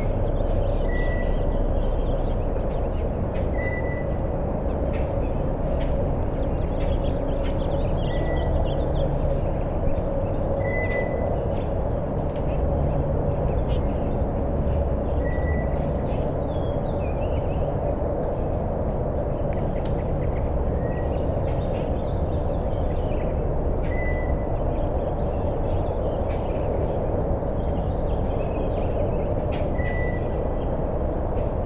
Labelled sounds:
Rufous-backed Thrush (Turdus rufopalliatus)
- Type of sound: call
- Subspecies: rufopalliatus
- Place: Botanical Garden UNAM, Mexico
- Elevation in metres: 2300
- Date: 2021-03-13 08:00